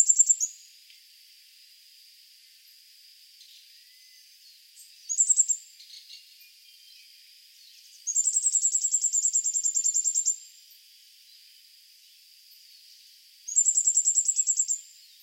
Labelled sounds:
Lina's Sunbird (Aethopyga linaraborae)
- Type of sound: call